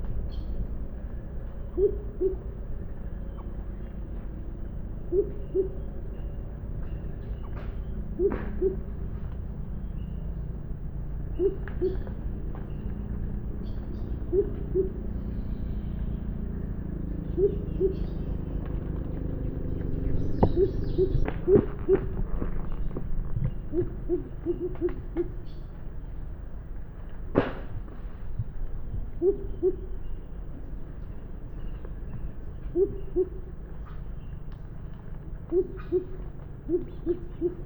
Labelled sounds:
Lesson's Motmot (Momotus lessonii)
- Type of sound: song